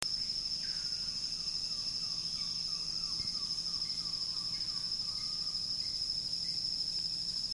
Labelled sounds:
Black-tailed Trogon (Trogon melanurus)
- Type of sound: song
- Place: Explorer's Inn, Tambopata, Peru
- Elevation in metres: 100
- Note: Former Mystery 1384